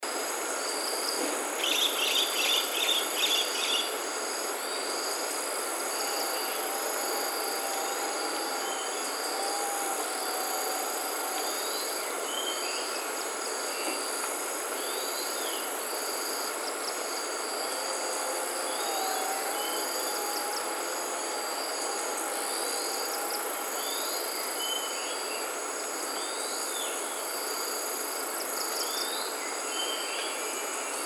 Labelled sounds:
Bar-bellied Cuckooshrike (Coracina striata)
- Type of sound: call
- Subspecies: sumatrensis
- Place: Taman Negara, Pahang, Malaysia
- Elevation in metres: 100
- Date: 2014-03-24 14:00
- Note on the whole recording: Poor views obtained. Identification kindly verified by James Eaton